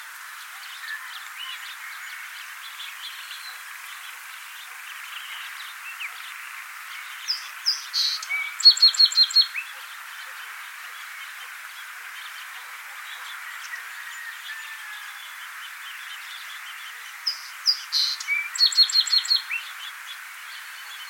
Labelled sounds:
Song Sparrow (Melospiza melodia)
- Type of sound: song
- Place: Presa Emilio López Zamora, Ensenada, Baja California, Mexico
- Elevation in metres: 60
- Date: 2018-05-12 11:30
- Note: Normalized and High Pass Filter (1.6Khz 26dB) with Audacity